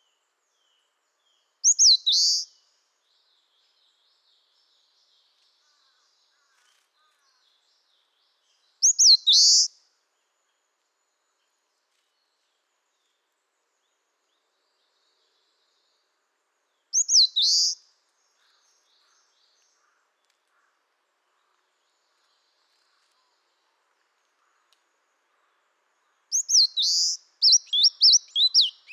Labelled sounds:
Eastern Crowned Warbler (Phylloscopus coronatus)
- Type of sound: song